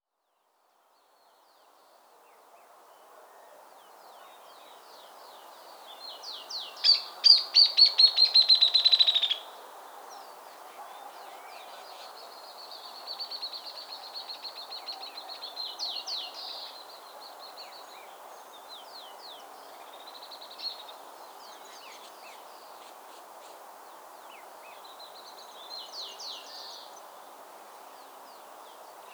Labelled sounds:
Crag Chilia (Ochetorhynchus melanurus)
- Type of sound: call, song
- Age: adult
- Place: Cerro Manquehue, Chile
- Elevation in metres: 1500
- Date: 2022-09-29 11:30
- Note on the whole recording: 220929_001-chiricoca.wav